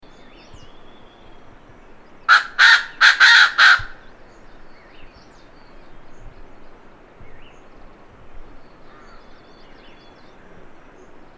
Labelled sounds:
Koklass Pheasant (Pucrasia macrolopha)
- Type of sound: song
- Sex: male
- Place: Dogalbhita, Chamoli, Uttarakhand, India
- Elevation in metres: 2700
- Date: 2015-05-06 06:30